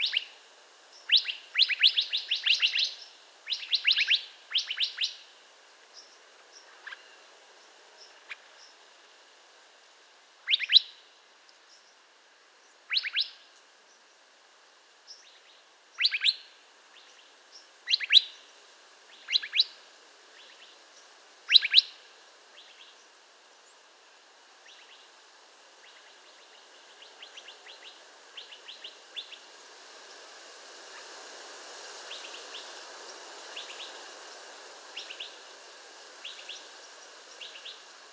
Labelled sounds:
Curve-billed Thrasher (Toxostoma curvirostre)